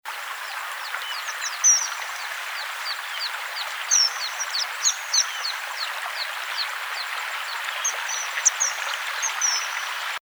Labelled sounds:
Common Kingfisher (Alcedo atthis)
- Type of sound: call, flight call
- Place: Melghat Tiger Reserve, Maharashtra, India
- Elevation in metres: 650
- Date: 2014-01-24 13:07
- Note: Subspecies probably bengalensis